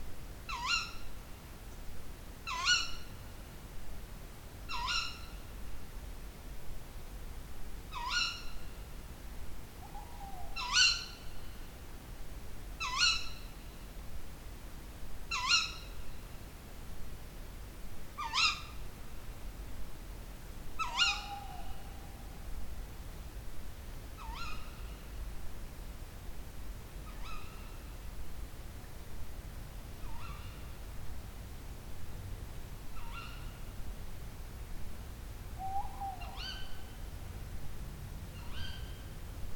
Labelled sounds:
Tawny Owl (Strix aluco)
- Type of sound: call, song
- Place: Ambazac, Haute-Vienne, Nouvelle-Aquitaine, France
- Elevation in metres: 380
- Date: 2021-04-28 23:00